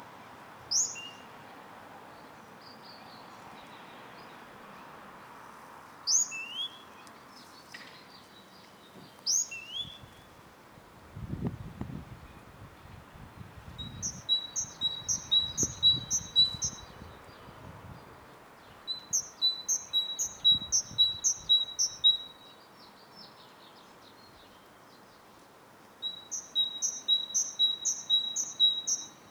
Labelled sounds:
Great Tit (Parus major)
- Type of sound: call, song
- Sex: male
- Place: Turku, Varsinais-Suomi, Finland
- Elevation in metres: 20
- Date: 2023-05-13 13:48